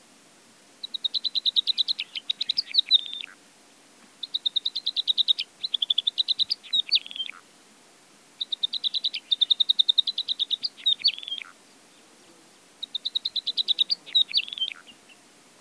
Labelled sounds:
Karoo Lark (Calendulauda albescens)
- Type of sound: song